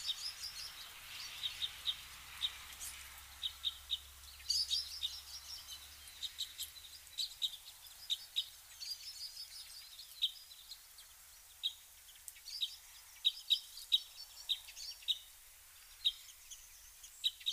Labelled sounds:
Red Crossbill (Loxia curvirostra)